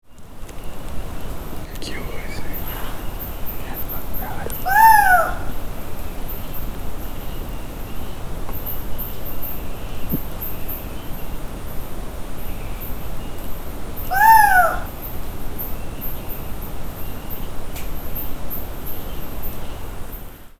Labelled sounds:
Mottled Owl (Strix virgata)
- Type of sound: call
- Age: adult
- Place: Reserva Natural La Riviera, Palestina, Huila, Colombia
- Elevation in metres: 2100
- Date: 2022-02-07 05:30